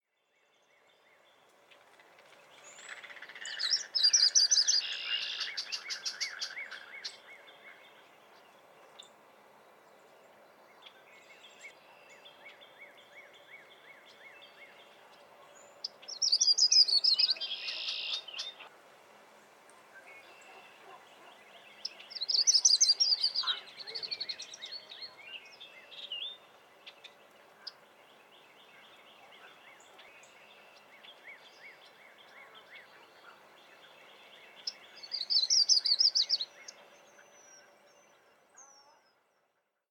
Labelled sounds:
Myrtle Warbler (Setophaga coronata)
- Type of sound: song
- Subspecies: coronata
- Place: Skidaway Island, Chatham County, GA USA, United States
- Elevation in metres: 5
- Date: 2020-04-27 07:00
- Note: Decidous tree. Males have been migrating through for the past two weeks or more. This species winters here in abundance